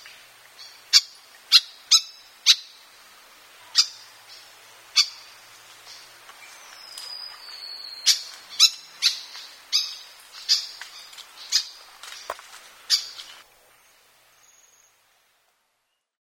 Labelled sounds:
Malaysian Pied Fantail (Rhipidura javanica)
- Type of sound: alarm call